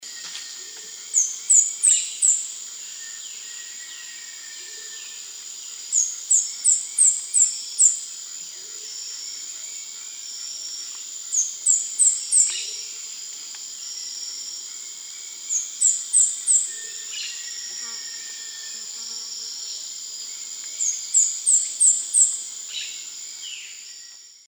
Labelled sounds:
Speckled Spinetail (Cranioleuca gutturata)
- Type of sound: Song
- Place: Reserva Extrativista Alto Juruá. Foz do Breu, Brazil
- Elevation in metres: 230
- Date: 1999-09-12 08:26
- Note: In midstory of várzea forest